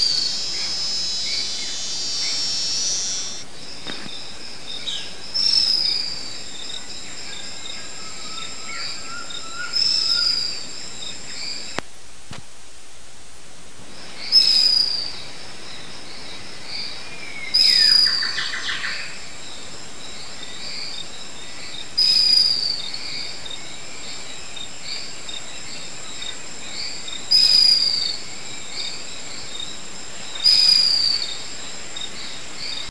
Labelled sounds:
Rufous-necked Puffbird (Malacoptila rufa)
- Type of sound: song